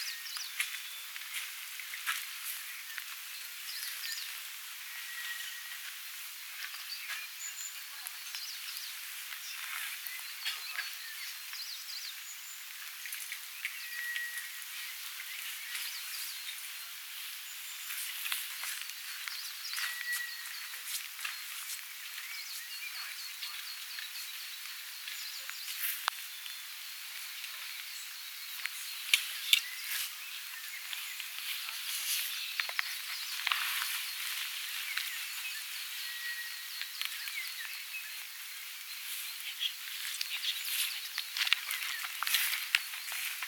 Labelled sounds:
White's Thrush (Zoothera aurea)
- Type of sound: song
- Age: adult
- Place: Almaty, Karasay District, Almaty Province, Kazakhstan
- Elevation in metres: 2600
- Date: 2023-05-22 08:30
- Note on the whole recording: Single individual calling from tree above the lake